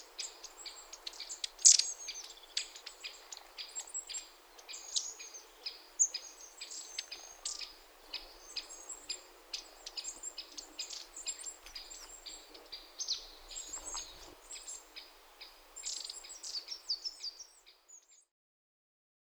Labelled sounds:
Long-tailed Tit (Aegithalos caudatus)
- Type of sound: call